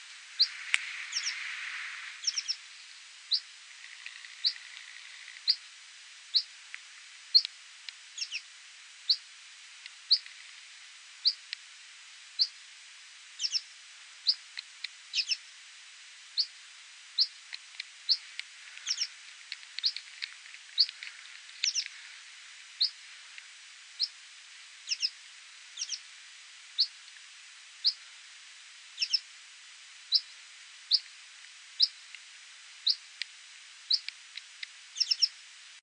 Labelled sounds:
Buff-bellied Pipit (Anthus rubescens)
- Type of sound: flight call